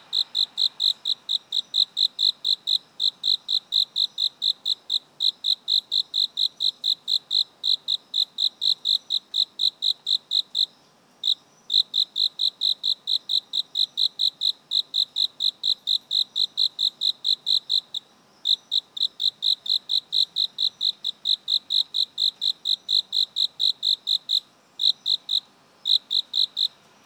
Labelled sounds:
Japanese burrowing cricket (Velarifictorus micado)
- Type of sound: calling song